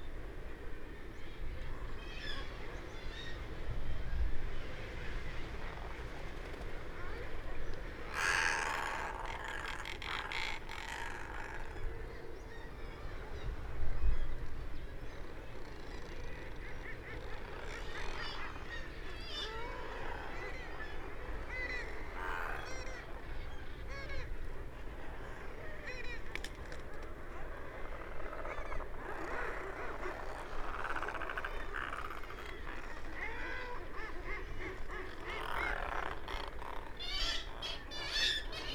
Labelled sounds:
Razorbill (Alca torda)
- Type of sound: call